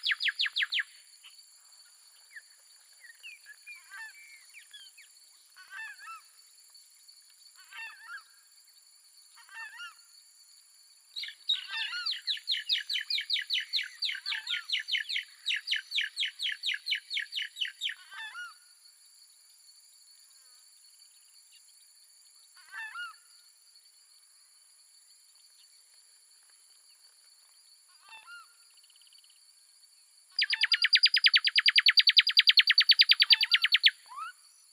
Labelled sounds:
Black-capped Donacobius (Donacobius atricapilla)